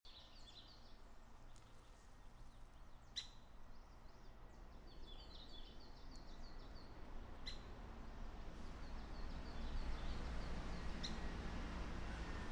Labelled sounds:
Great Spotted Woodpecker (Dendrocopos major)
- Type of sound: call
- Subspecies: stresemanni
- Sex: male
- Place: Below Long Lake, Jiuzhaigou National Park, Sichuan, China
- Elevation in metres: 3000
- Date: 2016-05-29 09:00